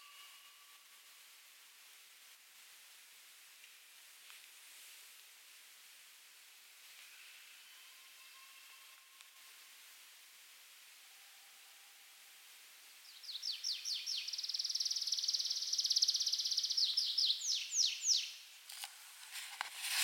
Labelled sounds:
Tree Pipit (Anthus trivialis)